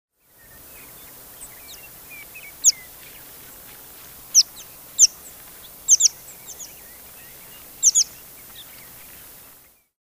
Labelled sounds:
Buff-bellied Pipit (Anthus rubescens)
- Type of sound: flight call
- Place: Dell City and agriculture area, Hudspeth County, Texas, United States
- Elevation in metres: 1100
- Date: 2017-12-21 08:30
- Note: two